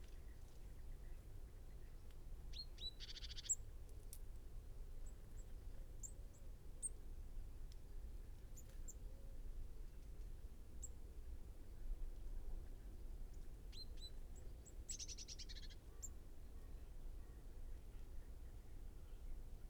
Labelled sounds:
Great Tit (Parus major)
- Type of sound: call